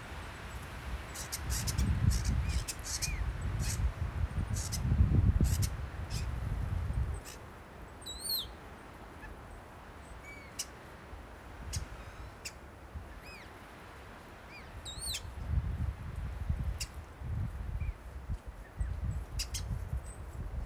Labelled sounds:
Common Starling (Sturnus vulgaris)
- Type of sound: song
- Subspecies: zetlandicus
- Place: Hamister, Shetland Islands, Scotland, United Kingdom
- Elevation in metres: 30
- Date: 2023-10-22 10:00
- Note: Song from bird at edge of conifer plantation